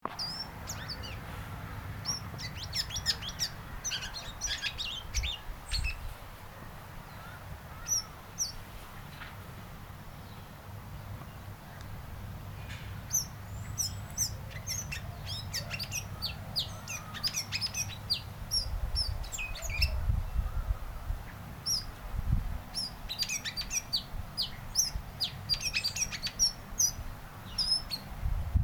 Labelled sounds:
Malachite Sunbird (Nectarinia famosa)
- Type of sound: song
- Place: Fleurdal suburb garden, Bloemfontein, Free State, South Africa
- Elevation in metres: 1500
- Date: 2023-02-15 10:00